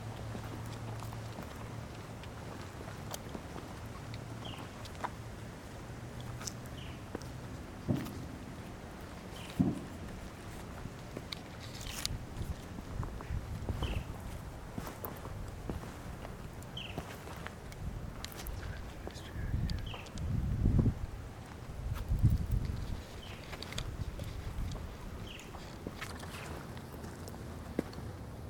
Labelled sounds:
Boat-billed Flycatcher (Megarynchus pitangua)
- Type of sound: call
- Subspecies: mexicanus
- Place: Ecoparque El Espino, La Libertad, El Salvador
- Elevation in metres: 1100
- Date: 2016-12-26 10:00
- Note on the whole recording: Dry secondary forest, overgrown coffee plantation